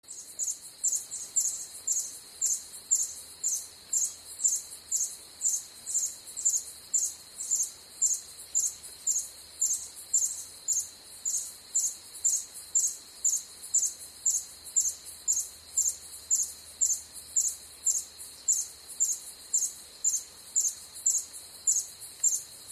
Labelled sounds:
Planalto Hermit (Phaethornis pretrei)
- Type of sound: song
- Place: FLONA da Ipanema, Ipero, Brazil
- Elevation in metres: 550
- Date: 2012-03-21 08:00